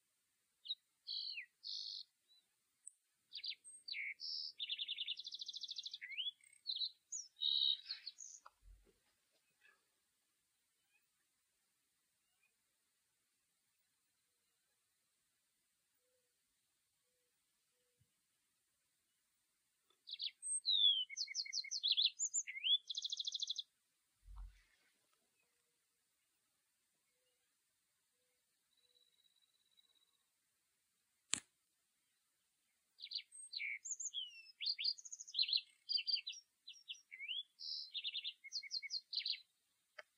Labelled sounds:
Lark Sparrow (Chondestes grammacus)
- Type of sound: song
- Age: adult
- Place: Lassen County, California, United States
- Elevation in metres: 1900
- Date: 2021-06-24 05:30
- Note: Presumably male, but not 100% sure as they are not a dimorphic species. Nothing weird about the song to suggest anything weird other than a few shortened phrases